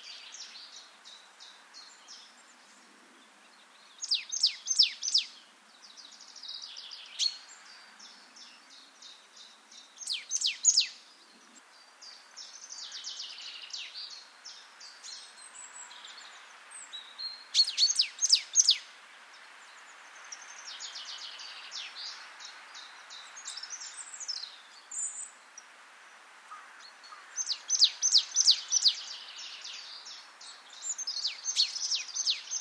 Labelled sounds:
Marsh Tit (Poecile palustris)
- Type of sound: call